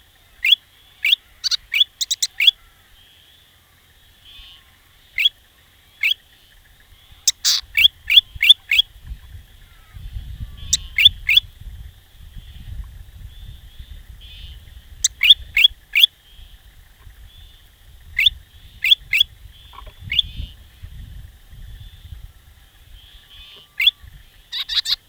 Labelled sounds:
Golden-headed Cisticola (Cisticola exilis)
- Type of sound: song